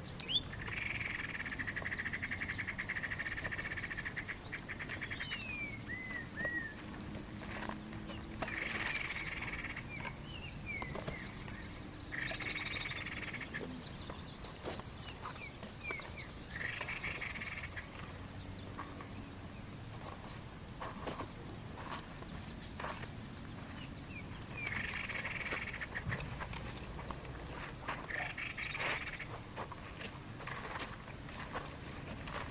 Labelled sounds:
Black-crowned Tchagra (Tchagra senegalus)